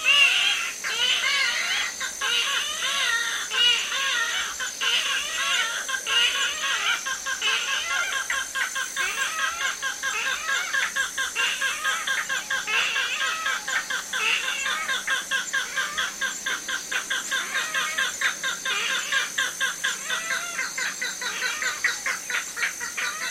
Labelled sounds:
Isabelline Bush-hen (Amaurornis isabellina)
- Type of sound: call